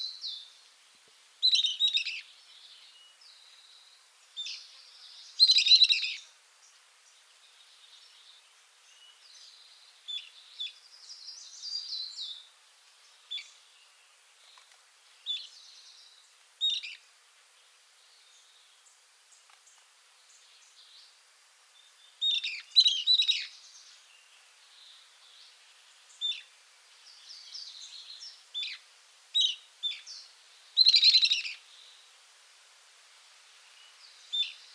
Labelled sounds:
Northern Beardless Tyrannulet (Camptostoma imberbe)
- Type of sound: call